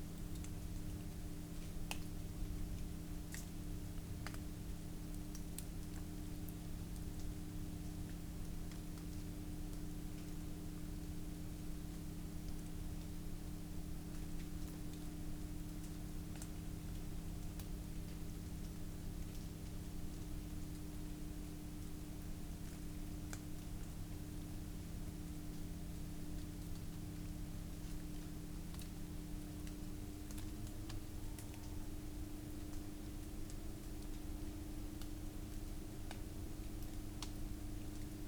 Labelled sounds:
Tawny Owl (Strix aluco)
- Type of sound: call